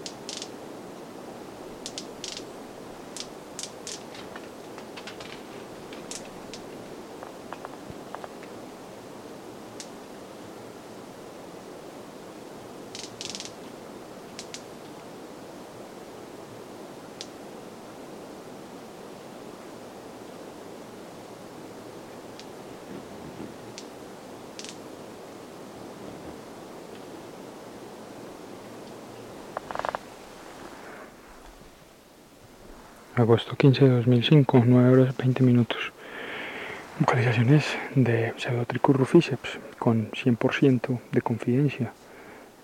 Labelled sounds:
Rufous-headed Pygmy Tyrant (Pseudotriccus ruficeps)
- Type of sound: song